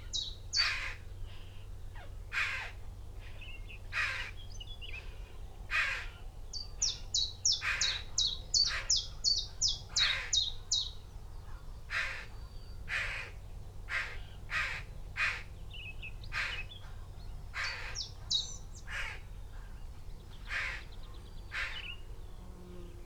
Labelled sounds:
Common Chiffchaff (Phylloscopus collybita)
- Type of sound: song